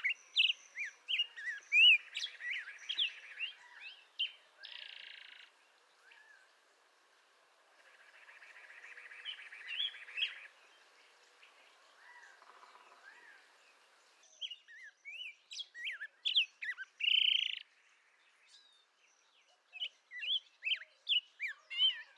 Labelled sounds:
Black-headed Grosbeak (Pheucticus melanocephalus)
- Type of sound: song